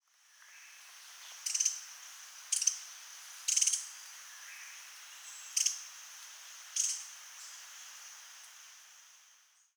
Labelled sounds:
Slaty-bellied Tesia (Tesia olivea)
- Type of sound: call
- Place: Upper Border Police Checkpoint, Doi Lang, Thailand
- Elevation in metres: 2000
- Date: 2021-12-25 11:00